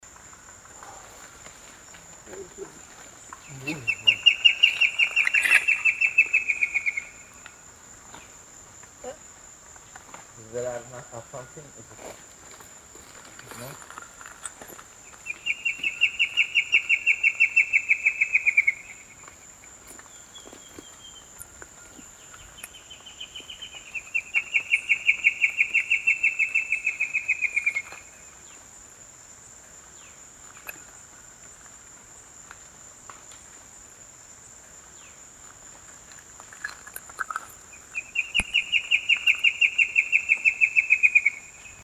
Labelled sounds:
Moustached Antwren (Myrmotherula ignota)
- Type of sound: song
- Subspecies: obscura
- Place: Gareno Lodge, Napo, Ecuador
- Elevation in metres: 360
- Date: 2019-02-05 13:30